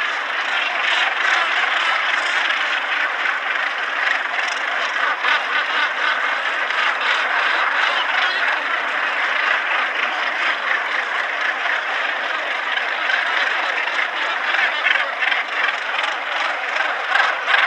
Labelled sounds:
Northern Gannet (Morus bassanus)
- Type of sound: call